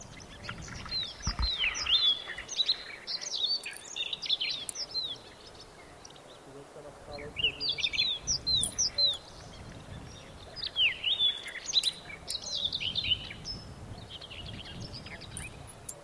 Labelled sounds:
Siberian Rubythroat (Calliope calliope)
- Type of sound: song
- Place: Erdene, Töv, Mongolia
- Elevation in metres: 1600
- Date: 2017-06-01 08:00